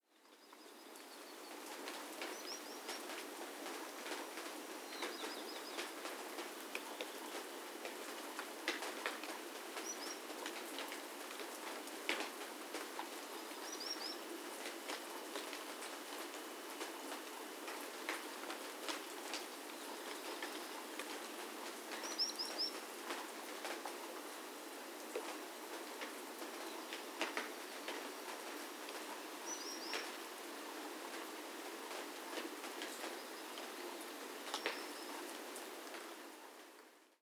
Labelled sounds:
Common Sandpiper (Actitis hypoleucos)
- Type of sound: flight call
- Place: Tychy Hetmańska (near Tychy), Tychy, śląskie, Poland
- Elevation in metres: 260
- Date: 2019-04-30 02:30